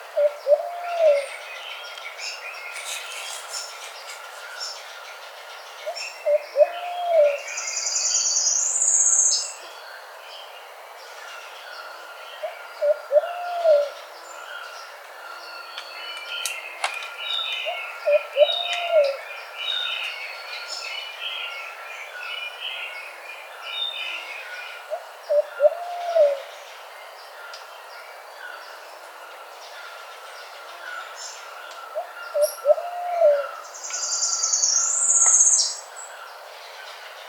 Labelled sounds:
Plumbeous Pigeon (Patagioenas plumbea)
- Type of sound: song
- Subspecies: chapmani
- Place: Mindo (near San Carlos), Cantón San Miguel de Los Bancos, Pichincha, Ecuador
- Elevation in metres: 1500
- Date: 2023-09-08 18:00